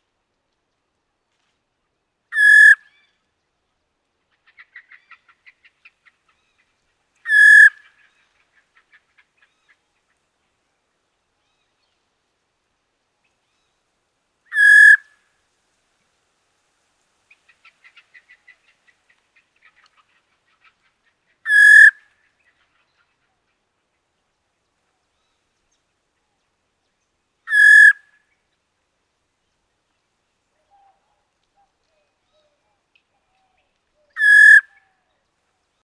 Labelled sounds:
Lesser Ground Cuckoo (Morococcyx erythropygus)
- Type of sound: call